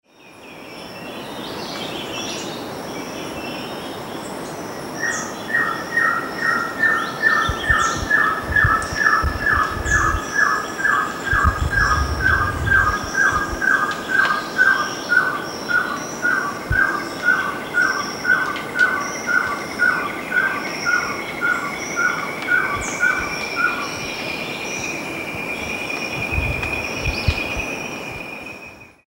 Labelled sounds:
Dark-backed Wood Quail (Odontophorus melanonotus)
- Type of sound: song
- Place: Carchi: Chilma, Ecuador
- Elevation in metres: 1980
- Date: 2002-03-07 07:25